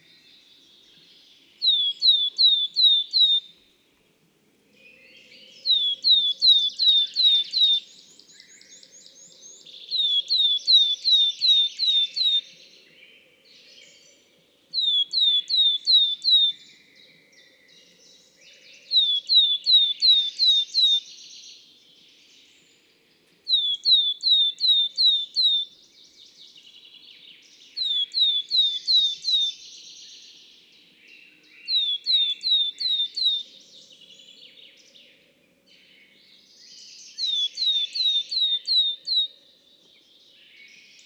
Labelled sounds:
Willow Tit (Poecile montanus)
- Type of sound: song
- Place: Valles pagasts, Latvia
- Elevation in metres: 50
- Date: 2006-05-05 05:16